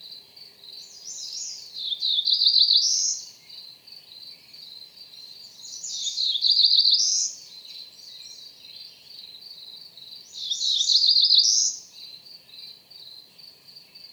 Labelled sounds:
Cerulean Warbler (Setophaga cerulea)
- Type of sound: song